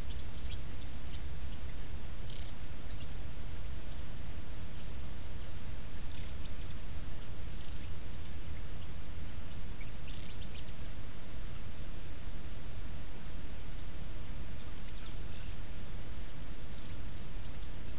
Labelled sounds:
Dusky Grasswren (Amytornis purnelli)
- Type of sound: song